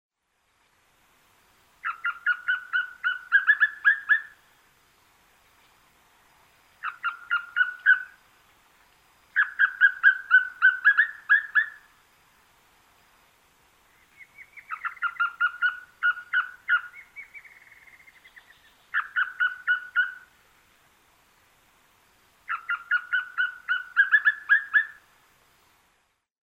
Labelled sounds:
Wing-barred Piprites (Piprites chloris)
- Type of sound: song
- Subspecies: chloris
- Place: Yacutinga Lodge, Andresito, Misiones, Argentina
- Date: 2003-03-18